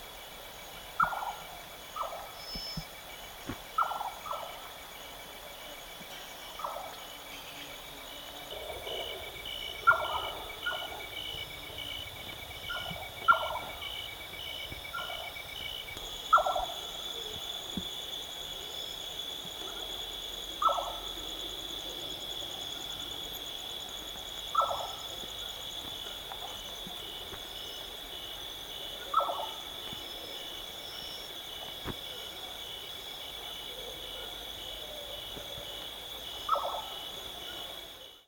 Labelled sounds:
Jerdon's Nightjar (Caprimulgus atripennis)
- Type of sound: call